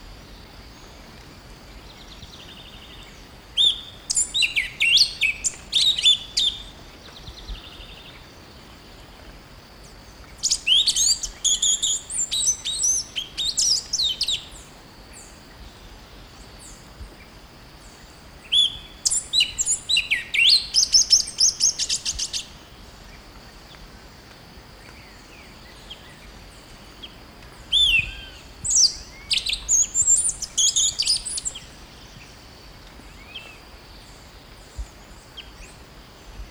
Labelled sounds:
Yellow-legged Thrush (Turdus flavipes)
- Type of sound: song